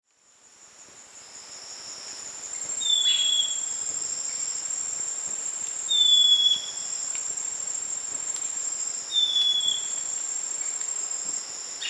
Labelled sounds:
Collared Gnatwren (Microbates collaris)
- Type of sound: song
- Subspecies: torquatus
- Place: Roura, Cacao, French Guiana
- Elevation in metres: 150
- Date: 2010-07-05